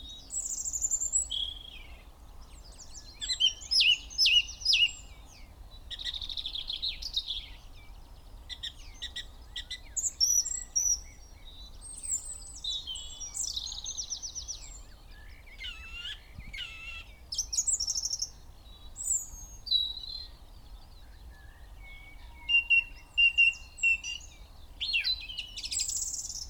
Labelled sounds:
Song Thrush (Turdus philomelos)
- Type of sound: song